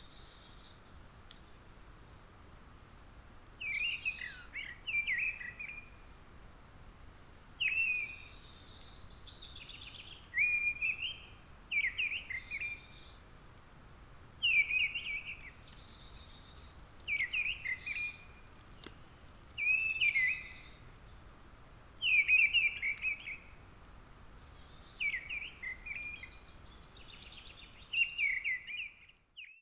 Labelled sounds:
Mistle Thrush (Turdus viscivorus)
- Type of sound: song